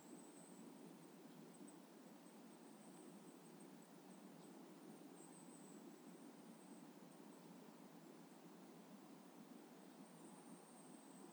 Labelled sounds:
Goldcrest (Regulus regulus)
- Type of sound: call